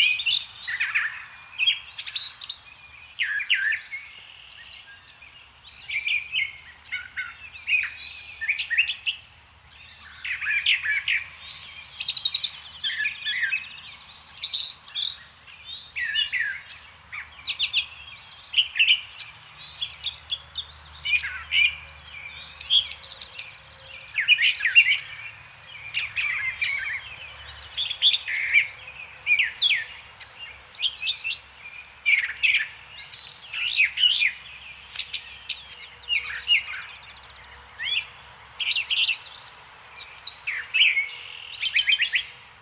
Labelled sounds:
Brown Thrasher (Toxostoma rufum)
- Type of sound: song